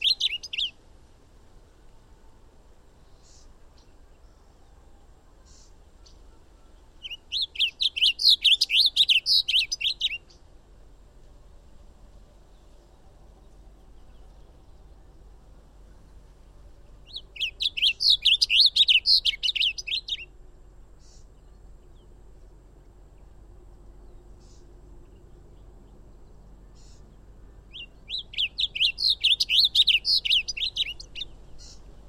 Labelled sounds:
Blue Grosbeak (Passerina caerulea)
- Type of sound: song